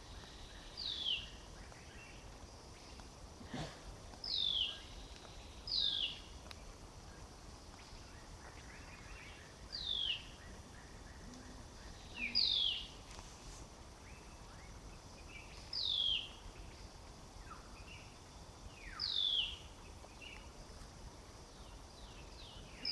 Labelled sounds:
Dark-necked Tailorbird (Orthotomus atrogularis)